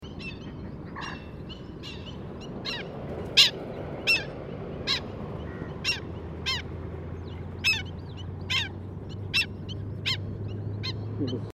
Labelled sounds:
Black-winged Stilt (Himantopus himantopus)
- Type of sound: alarm call, flight call
- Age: adult
- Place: Alsohilah, Ahad Al Masarihah, Jazan Province, Saudi Arabia
- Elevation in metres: 0
- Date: 2022-08-20 09:30